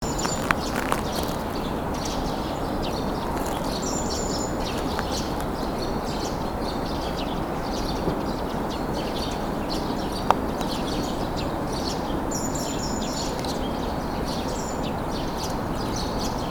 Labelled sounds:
Eurasian Tree Sparrow (Passer montanus)
- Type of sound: call, song
- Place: Cheboksary, gorod Cheboksary, Chuvashia, Russian Federation
- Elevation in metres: 150
- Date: 2014-03-12 08:30